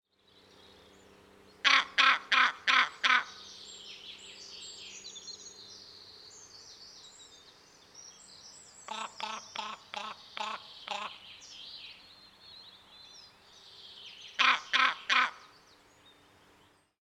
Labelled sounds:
Northern Raven (Corvus corax)
- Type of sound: call
- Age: adult
- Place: Kielder Forest, Northumberland, England, United Kingdom
- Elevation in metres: 200
- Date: 2005-05-30 07:30
- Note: adult calls near fledged young